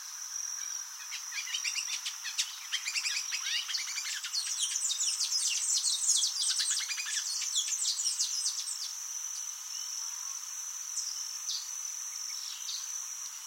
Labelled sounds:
Palm Tanager (Thraupis palmarum)
- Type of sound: song
- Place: Reserva Natural La Montaña del Ocaso, Quimbaya, Quindío, Colombia
- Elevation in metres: 1000
- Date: 2010-04-23 11:00
- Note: Ref: OCA118. Borde de bosque-matorral